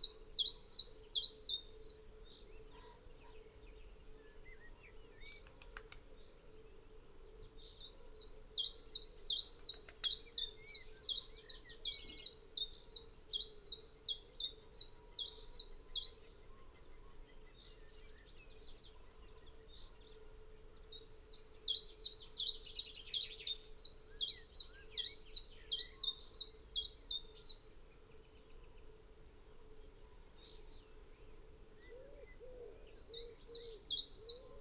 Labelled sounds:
Common Chiffchaff (Phylloscopus collybita)
- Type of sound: song